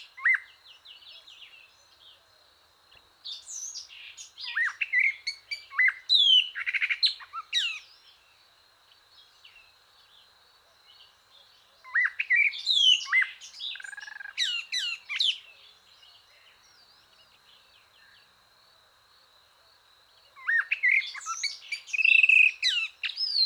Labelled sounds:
Blue Mockingbird (Melanotis caerulescens)
- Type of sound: song